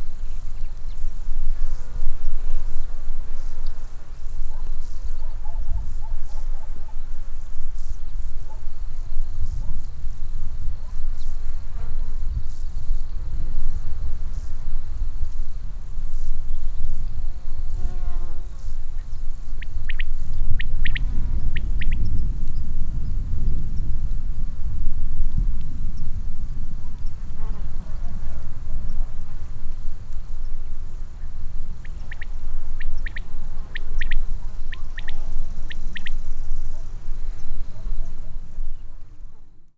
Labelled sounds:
Common Quail (Coturnix coturnix)
- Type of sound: song